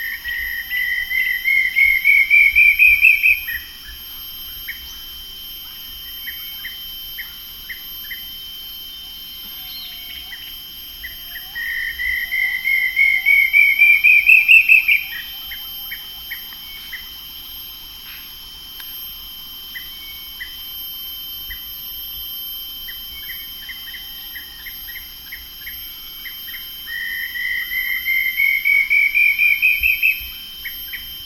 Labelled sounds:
Square-tailed Drongo-Cuckoo (Surniculus lugubris)
- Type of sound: call, song
- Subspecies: brachyurus
- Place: Paya Maga, Sarawak, Borneo, Malaysia
- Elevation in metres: 1600
- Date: 2015-04-03 10:00